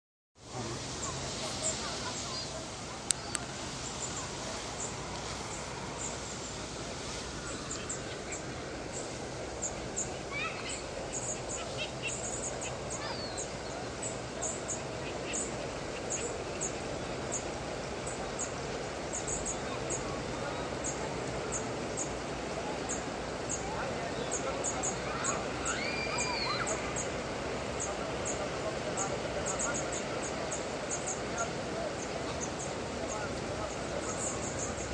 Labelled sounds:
Hawfinch (Coccothraustes coccothraustes)
- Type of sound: begging call
- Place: Observatorielunden (near Stockholm), Stockholm Municipality, Stockholms län, Sweden
- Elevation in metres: 40
- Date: 2022-07-06 10:30